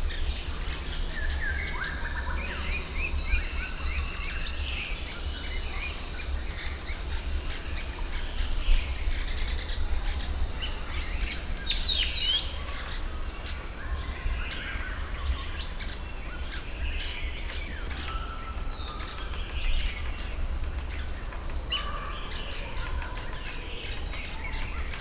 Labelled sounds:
Fulvous-breasted Woodpecker (Dendrocopos macei)
- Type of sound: song